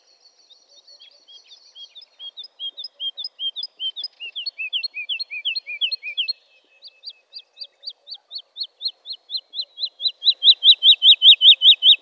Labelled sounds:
Woodlark (Lullula arborea)
- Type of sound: song
- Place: El Condado (near Beas), Huelva, Andalucía, Spain
- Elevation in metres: 240
- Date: 2023-04-09 08:34
- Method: in the hand